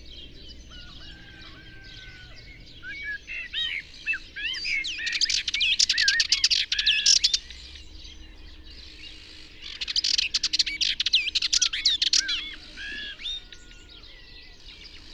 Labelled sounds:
Sardinian Warbler (Curruca melanocephala)
- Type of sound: song